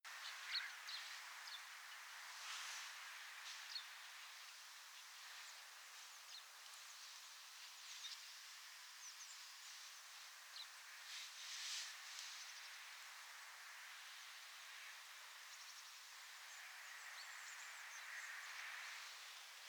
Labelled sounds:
Tawny Pipit (Anthus campestris)
- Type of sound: flight call
- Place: Aerodrome of Toussus-le-Noble (near Toussus-le-Noble), Yvelines, Île-de-France, France
- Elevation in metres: 150
- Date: 2019-09-14 08:30